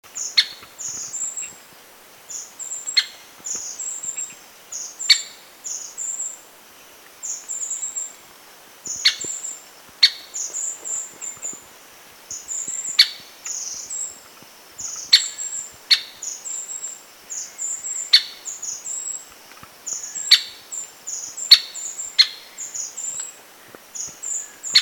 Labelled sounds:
Darjeeling Woodpecker (Dendrocopos darjellensis)
- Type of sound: call
- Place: Lower Mandala road, Arrunachal Pradesh, India
- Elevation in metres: 2400
- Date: 2017-02-27 11:30
- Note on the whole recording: 8 km north of Mandala Pass